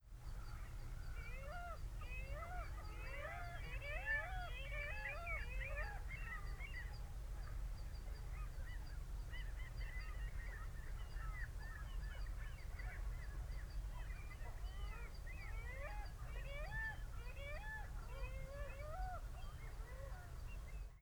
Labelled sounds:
Parasitic Jaeger (Stercorarius parasiticus)
- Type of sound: call
- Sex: female, male
- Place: Holmsund, Västerbottens län, Sweden
- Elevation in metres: 0
- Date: 2019-05-19 06:00
- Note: Resident pair